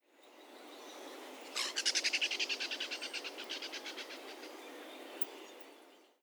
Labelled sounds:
Common Starling (Sturnus vulgaris)
- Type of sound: flight call
- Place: Tychy, Tychy, śląskie, Poland
- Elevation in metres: 260
- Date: 2020-05-28 21:03
- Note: Fish ponds in the forest, birds flying before roost, high pass filter 300 Hz 48 dB, ZOOM H1n